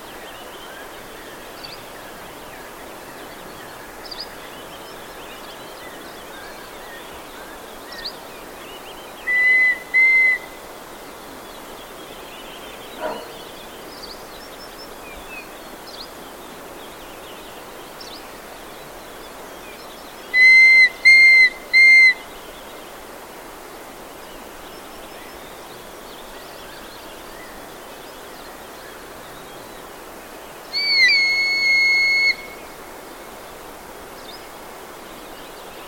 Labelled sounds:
Chinese Monal (Lophophorus lhuysii)
- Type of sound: song